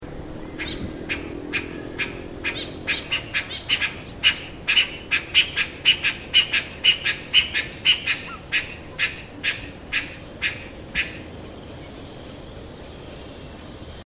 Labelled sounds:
Black-and-red Broadbill (Cymbirhynchus macrorhynchos)
- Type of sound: call
- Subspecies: macrorhynchos
- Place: Kinabatangan District (near Kinabatangan), Bahagian Sandakan, Sabah, Malaysia
- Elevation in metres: 10
- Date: 2022-05-27 07:00